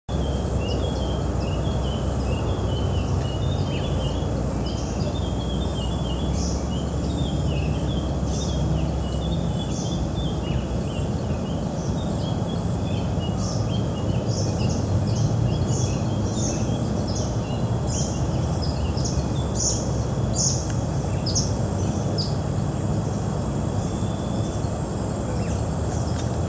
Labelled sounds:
Large-billed Gerygone (Gerygone magnirostris)
- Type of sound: song
- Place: Smithfield, Queensland, Australia
- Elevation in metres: 10
- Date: 2014-03-27 16:30